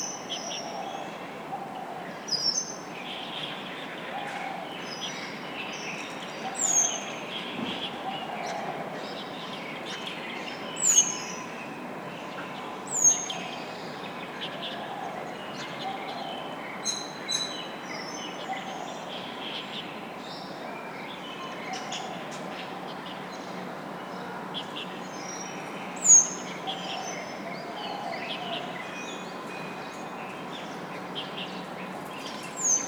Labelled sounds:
Chinese Blackbird (Turdus mandarinus)